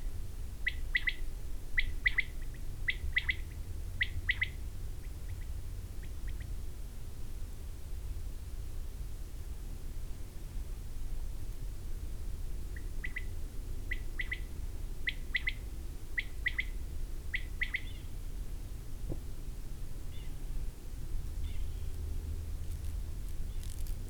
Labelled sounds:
Common Quail (Coturnix coturnix)
- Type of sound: song